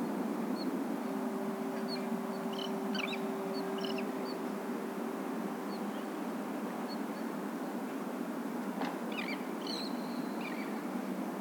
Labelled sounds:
Elegant Tern (Thalasseus elegans)
- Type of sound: call